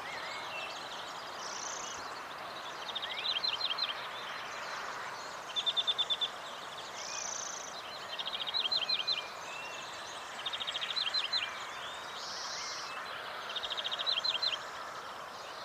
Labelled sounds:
European Greenfinch (Chloris chloris)
- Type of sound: song